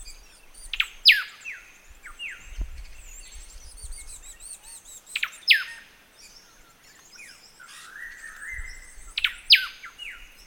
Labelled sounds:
White-browed Robin (Poecilodryas superciliosa)
- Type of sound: song
- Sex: male
- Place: Crystal Creek, Townsville City, Queensland, Australia
- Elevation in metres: 50
- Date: 2019-12-06 15:33